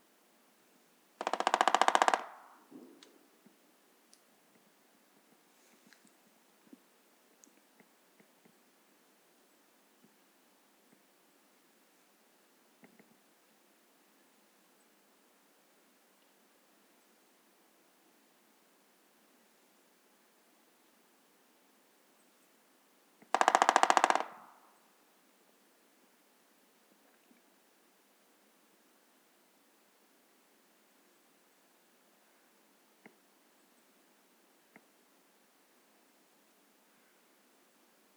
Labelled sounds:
Eurasian Three-toed Woodpecker (Picoides tridactylus)
- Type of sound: drumming
- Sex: female
- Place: Giswil, Obwalden, Obwalden, Switzerland
- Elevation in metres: 1400
- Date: 2022-11-08 14:30